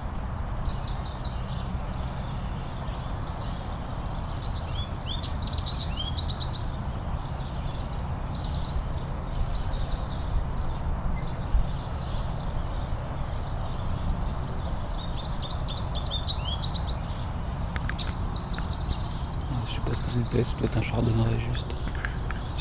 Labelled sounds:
American Goldfinch (Spinus tristis)
- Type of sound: song